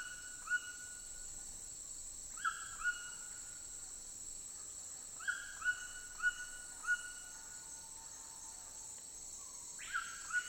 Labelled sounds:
White-throated Toucan (Ramphastos tucanus)
- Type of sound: song